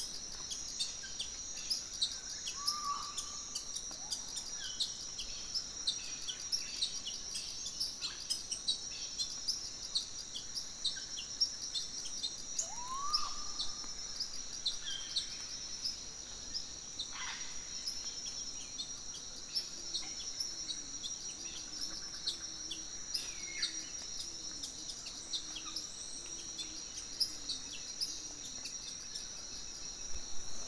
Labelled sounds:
Black-bellied Seedcracker (Pyrenestes ostrinus)
- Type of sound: song